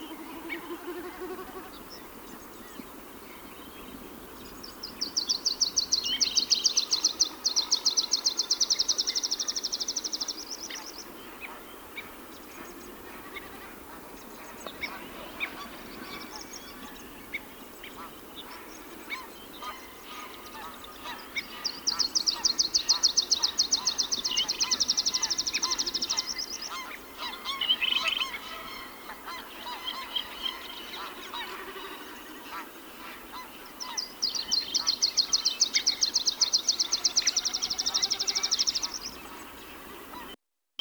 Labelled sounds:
Meadow Pipit (Anthus pratensis)
- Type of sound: song